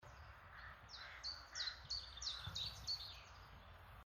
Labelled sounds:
Common Chiffchaff (Phylloscopus collybita)
- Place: La Flèche, Sarthe, Pays de la Loire, France
- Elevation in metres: 30
- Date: 2021-04-04 11:00